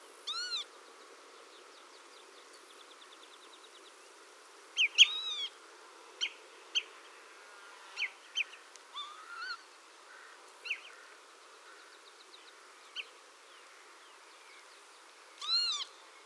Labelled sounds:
Northern Lapwing (Vanellus vanellus)
- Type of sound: call
- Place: Yakutsk, Gorod Yakutsk, Sakha (Yakutiya) Republits, Russian Federation
- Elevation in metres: 120
- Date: 2017-07-02 14:00
- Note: Edited with high pass filter (1400Hz, 6dB) by Audacity